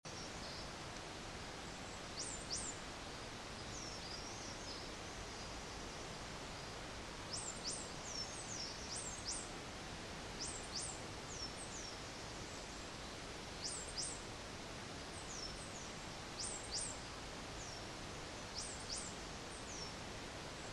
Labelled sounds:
Yellow-bellied Tit (Pardaliparus venustulus)
- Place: Tang Jia He Nature Reserve, Sichuan. Near entrance, China
- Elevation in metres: 1300
- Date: 2016-05-31 08:30
- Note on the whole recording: Two different call types given by small family party foraging in forest by river